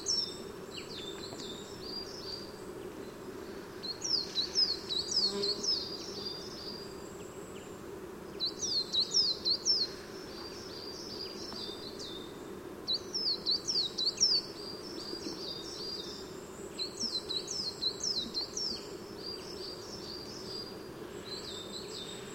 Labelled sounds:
Coal Tit (Periparus ater)
- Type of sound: song